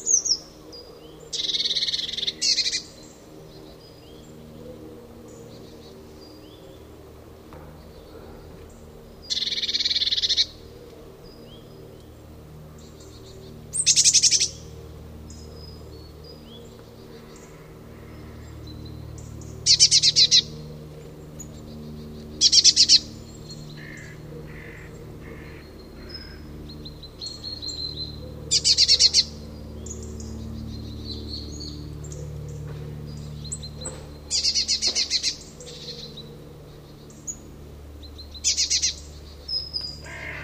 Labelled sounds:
Eurasian Blue Tit (Cyanistes caeruleus)
- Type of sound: call